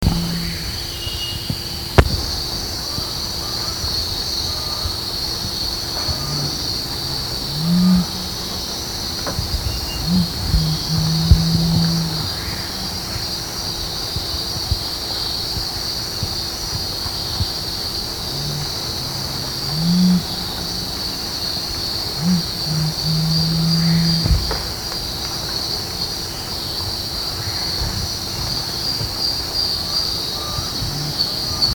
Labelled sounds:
Salvin's Curassow (Mitu salvini)
- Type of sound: song
- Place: Tiputini Biodiversity Station, Napo, Ecuador
- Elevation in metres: 200
- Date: 1998-12-25 18:00
- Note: bird seen well